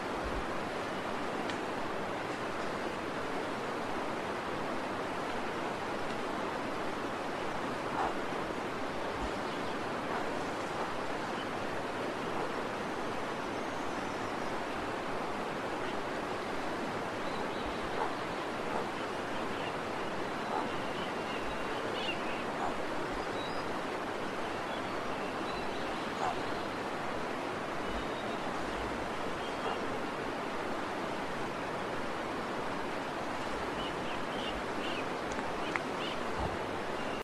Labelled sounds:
Black-throated Toucanet (Aulacorhynchus atrogularis)
- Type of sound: call